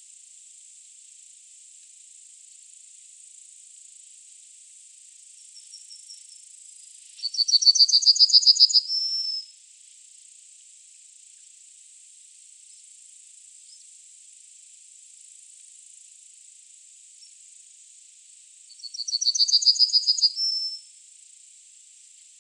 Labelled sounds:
Yellowhammer (Emberiza citrinella)
- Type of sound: song